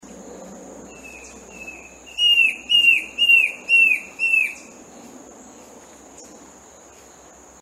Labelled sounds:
Blue-lored Antbird (Percnostola immaculata)
- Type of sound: song
- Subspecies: concepcion
- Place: PRN Barbas -Bremen // Sendero Yarumal, Colombia
- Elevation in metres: 1700
- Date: 2018-08-28 15:00
- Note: Same Bird as XC433189